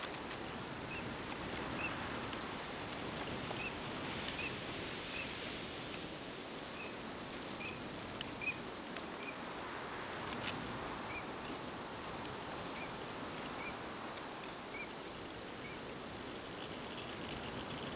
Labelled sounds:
Eurasian Teal (Anas crecca)
- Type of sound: nocturnal flight call
- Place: Saint-Pierre, Jura, Bourgogne-Franche-Comté, France
- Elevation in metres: 900
- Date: 2022-03-10 23:00